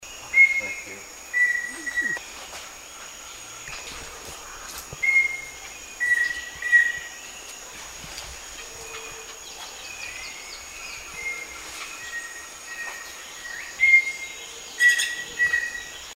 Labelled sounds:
Black-faced Antthrush (Formicarius analis)
- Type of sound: song
- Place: Bosque del Rio Tigre Lodge, Osa Peninsula, Costa Rica
- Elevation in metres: 130
- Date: 2014-01-20 07:00